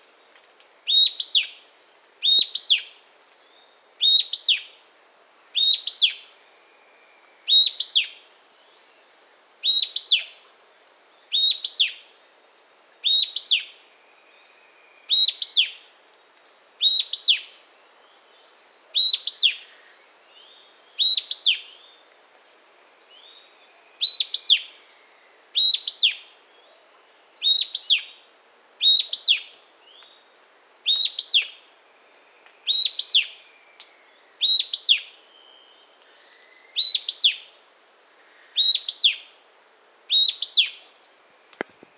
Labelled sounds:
Dot-backed Antbird (Hylophylax punctulatus)
- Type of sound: song
- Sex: male
- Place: Reserva Natural Palmarí, Rio Javarí, AM, Brazil
- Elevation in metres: 80
- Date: 2020-09-25 07:00
- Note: Same male as XC591403